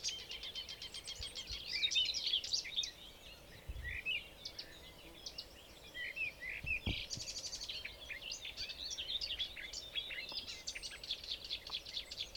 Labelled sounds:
Marsh Warbler (Acrocephalus palustris)
- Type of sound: song